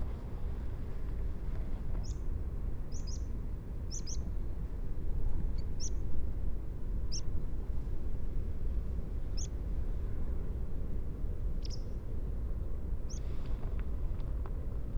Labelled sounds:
Water Pipit (Anthus spinoletta)
- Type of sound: flight call
- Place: Wingene Anker (near Wingene), West-Vlaanderen, Vlaams Gewest, Belgium
- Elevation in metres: 20
- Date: 2023-03-02 13:00